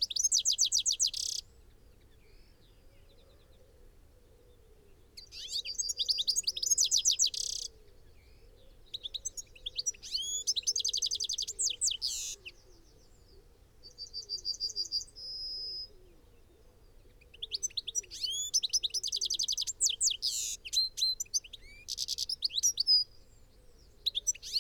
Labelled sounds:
European Goldfinch (Carduelis carduelis)